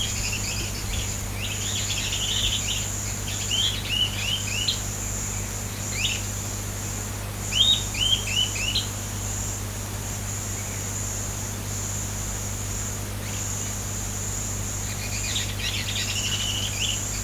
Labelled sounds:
Yungas Tyrannulet (Phyllomyias weedeni)
- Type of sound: song